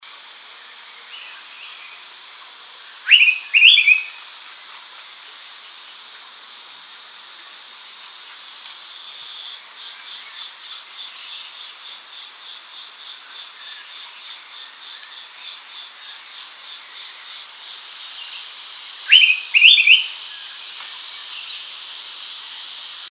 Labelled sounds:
Araripe Manakin (Antilophia bokermanni)
- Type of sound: song
- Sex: male
- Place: Arajara Park, Crato, Ceará, Brazil
- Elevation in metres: 750
- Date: 2006-01-09 10:15
- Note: Two males singing